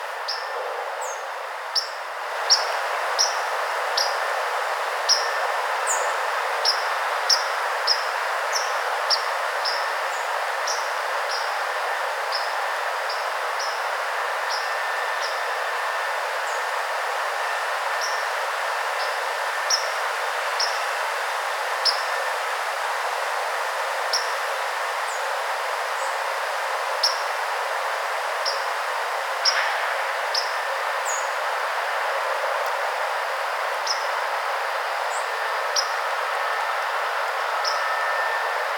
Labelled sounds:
White-throated Sparrow (Zonotrichia albicollis)
- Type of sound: Pink, call
- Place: Hawk Rise Sanctuary (near Linden), Union County, New Jersey, United States
- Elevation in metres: 0
- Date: 2019-12-10 16:30